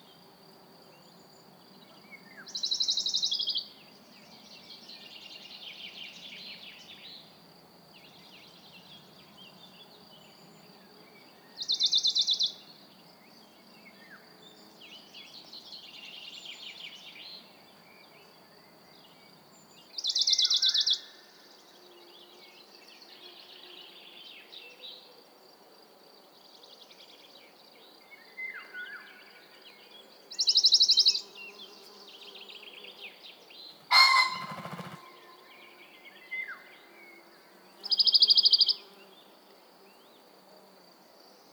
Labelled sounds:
Common Pheasant (Phasianus colchicus)
- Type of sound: song